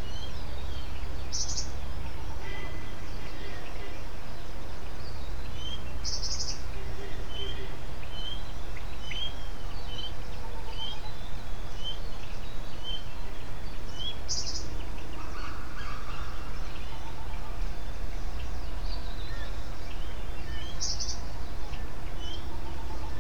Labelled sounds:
White-bellied Blue Robin (Sholicola albiventris)
- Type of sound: song